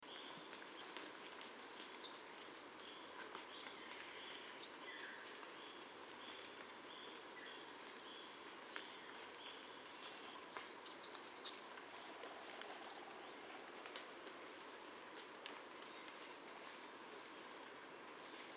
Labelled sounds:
Yellow-billed Lorikeet (Neopsittacus musschenbroekii)
- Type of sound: call
- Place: Arfak Mountains, Vogelkop, Papua, Indonesia
- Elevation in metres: 1400
- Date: 2014-12-23 09:02